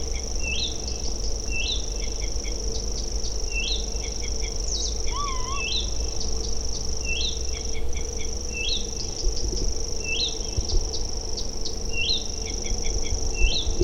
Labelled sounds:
Common Grasshopper Warbler (Locustella naevia)
- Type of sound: song
- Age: adult
- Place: Alvastra pålbyggnad, Sweden
- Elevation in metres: 100
- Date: 2023-06-05 23:46